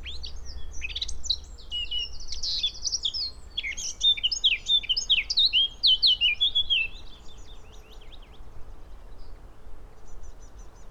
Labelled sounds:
Eurasian Blackcap (Sylvia atricapilla)
- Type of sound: song